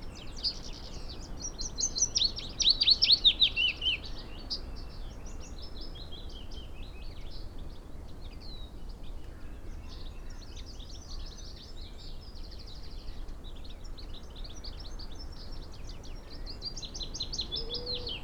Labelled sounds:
Willow Warbler (Phylloscopus trochilus)
- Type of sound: song